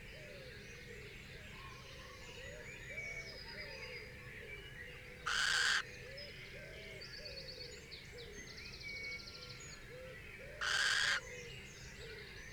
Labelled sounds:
Little Owl (Athene noctua)
- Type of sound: call